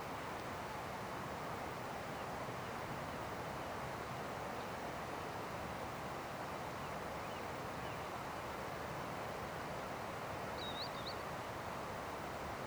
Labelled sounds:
Green Sandpiper (Tringa ochropus)